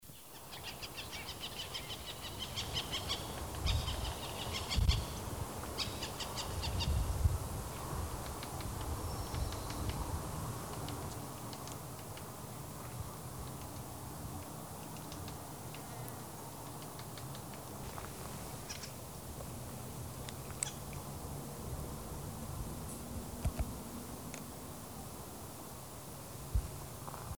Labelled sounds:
Grey-breasted Woodpecker (Melanerpes hypopolius)
- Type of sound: call, pecking
- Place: Mexico Oaxaca, El Yagul Ruins, Mexico
- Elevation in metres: 1670
- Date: 2007-01-27 11:00